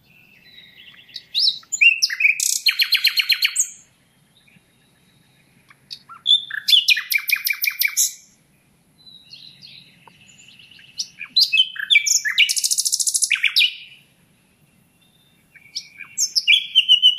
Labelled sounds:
Common Nightingale (Luscinia megarhynchos)
- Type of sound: song